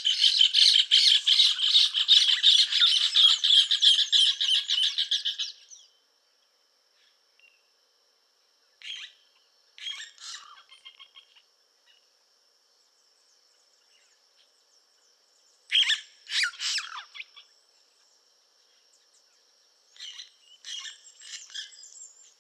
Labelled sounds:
Rufous Hornero (Furnarius rufus)